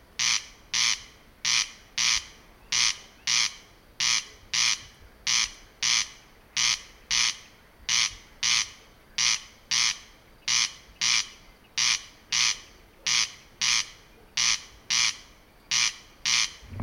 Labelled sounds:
Corn Crake (Crex crex)
- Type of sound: song